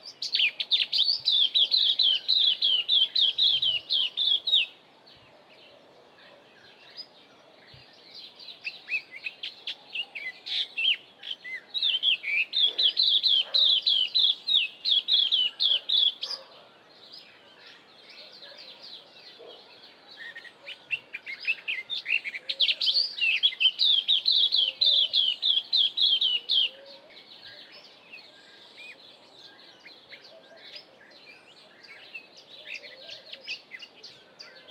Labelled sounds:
Cape White-eye (Zosterops virens)